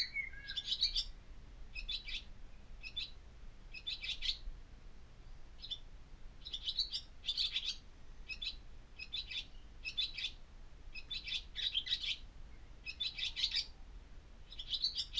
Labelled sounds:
Barn Swallow (Hirundo rustica)